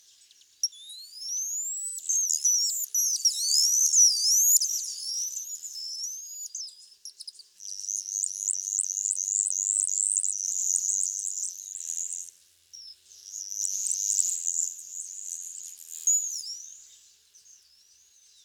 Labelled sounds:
Bumblebee Hummingbird (Selasphorus heloisa)
- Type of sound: flight call, song
- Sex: male
- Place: San Pablo Río Hondo, San Mateo Río Hondo, Oaxaca, Mexico
- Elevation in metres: 2700
- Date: 2021-10-03 09:30
- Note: wildtronics mono amplified TAscam DR05 Two male fighting together, one perched the other flying